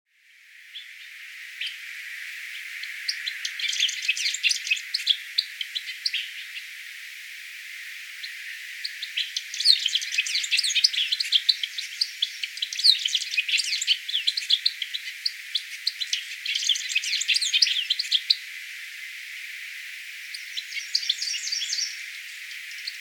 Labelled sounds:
Elegant Euphonia (Chlorophonia elegantissima)
- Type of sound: song
- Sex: female
- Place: La Cima, Distrito Federal, Mexico
- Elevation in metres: 3100
- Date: 2016-02-27 10:20